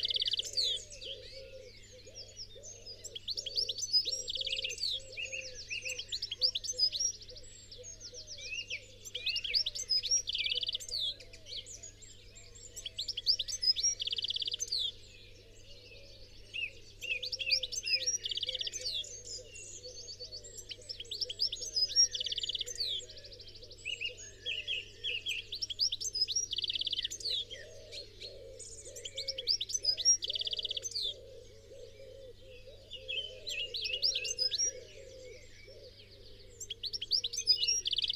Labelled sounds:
European Goldfinch (Carduelis carduelis)